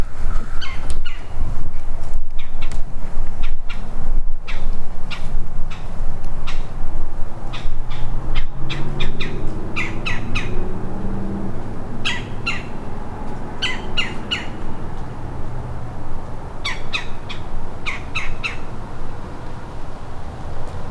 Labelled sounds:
Red-bellied Woodpecker (Melanerpes carolinus)
- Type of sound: call, flight call
- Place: North Shore Boat Launch, Escanaba, Wells Township (near Wells), Delta County, Michigan, United States
- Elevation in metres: 180
- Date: 2022-10-12 17:00
- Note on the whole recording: Unmodified recording. Bird mostly hidden among crowded branches and leaves in woods adjacent to the boardwalk, but seen when it flew while making the last 8 call notes on the recording. Bird appeared to be alone. Heavy rain earlier in the day which had ceased only a short time before this recording was made. Wind was calm, temperature was falling, about 50 degrees F. Other birds in vicinity were an American Crow (cawing a few notes on the recording), a Bald Eagle perched in tree on opposite side of Escanaba River which boardwalk fronts, Song Sparrows and Ring-billed Gulls